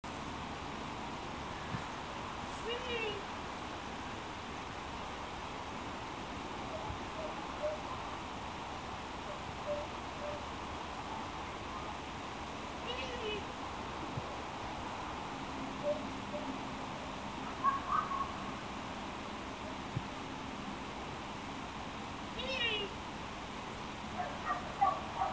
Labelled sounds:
Long-eared Owl (Asio otus)
- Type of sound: call
- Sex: female
- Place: Breckland District, Norfolk, England, United Kingdom
- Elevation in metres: 30
- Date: 2019-03-02 18:30